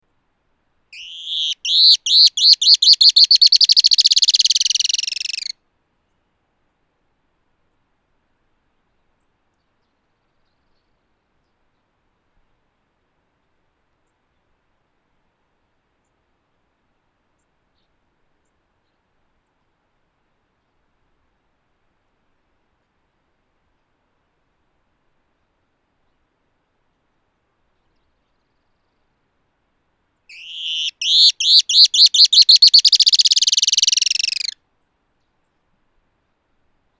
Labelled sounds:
Junin Canastero (Asthenes virgata)
- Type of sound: song
- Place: 4km west of the Central Highway on the Marcapomacocha Road, Junin, Peru
- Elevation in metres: 4550
- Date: 2011-03-16 06:15